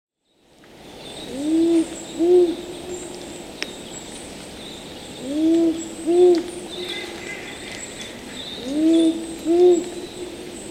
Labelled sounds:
Powerful Owl (Ninox strenua)
- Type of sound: song
- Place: Royal National Park (near Wollongong), New South Wales, Australia
- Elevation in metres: 40
- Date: 2013-09-02 05:30